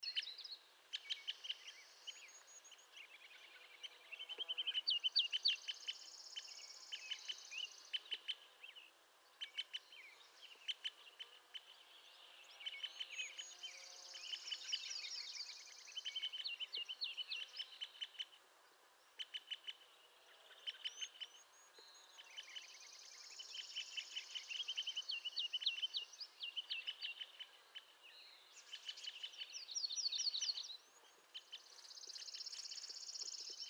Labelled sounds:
Cassia Crossbill (Loxia sinesciuris)
- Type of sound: call
- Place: Diamondfield Jack Campground, South Hills, Sawtooth National Forest, Cassia County, Idaho, United States
- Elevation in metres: 2100
- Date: 2018-06-13 08:07